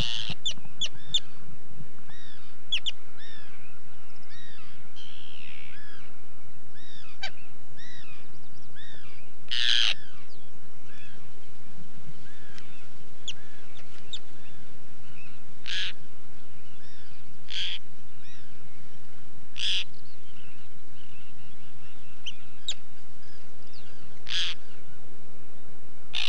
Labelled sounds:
Arctic Tern (Sterna paradisaea)
- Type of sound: flight call